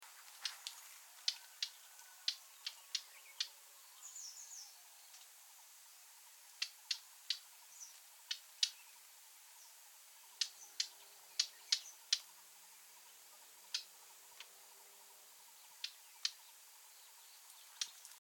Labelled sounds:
Thick-billed Warbler (Arundinax aedon)
- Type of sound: call
- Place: Kiat Ngong wetland, Laos
- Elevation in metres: 150
- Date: 2008-12-20 06:00